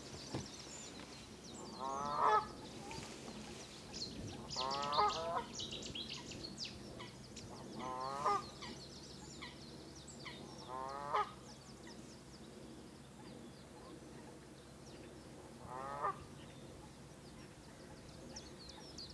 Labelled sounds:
Canada Goose (Branta canadensis)
- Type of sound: call